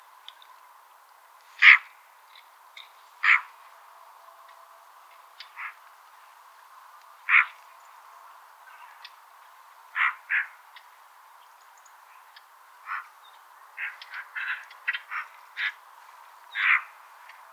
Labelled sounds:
Eurasian Magpie (Pica pica)
- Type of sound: call, roosting calls
- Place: Grosseto, Provincia di Grosseto, Toscana, Italy
- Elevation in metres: 0
- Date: 2012-01-17 07:00